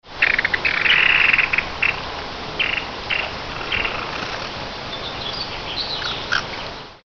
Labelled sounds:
Ochre-faced Tody-Flycatcher (Poecilotriccus plumbeiceps)
- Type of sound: song
- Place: Acambuco, Tartagal, Salta, Argentina
- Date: 2005-02-10